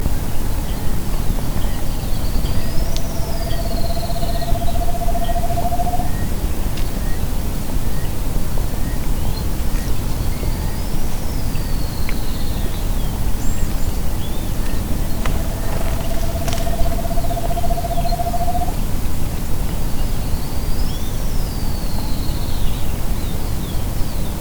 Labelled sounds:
Undulated Antpitta (Grallaria squamigera)
- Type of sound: song
- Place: Cotapata, La Paz, BO, Bolivia
- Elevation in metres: 3100
- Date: 2005-05-12 05:56
- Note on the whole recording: Habitat: Cloudforest. Weather: Clear. Perch height: ?m. Distance to observer: 30m. Id-ed by: Voice. Sex of main vocalizer: ?. Number vocalizing: 1